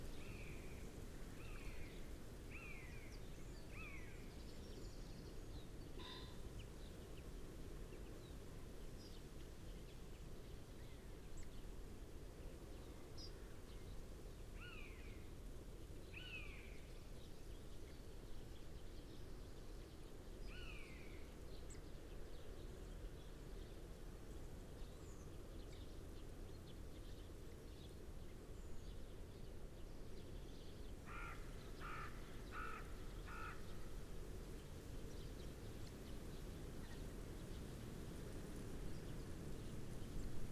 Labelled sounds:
Common Buzzard (Buteo buteo)
- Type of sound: call, flight call
- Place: Ryedale district (near West Lutton), North Yorkshire, England, United Kingdom
- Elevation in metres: 100
- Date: 2020-11-22 08:29